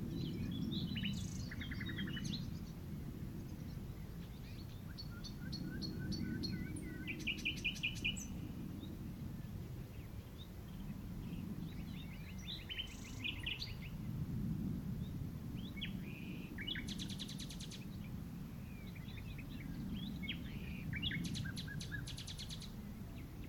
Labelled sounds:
Common Nightingale (Luscinia megarhynchos)
- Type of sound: song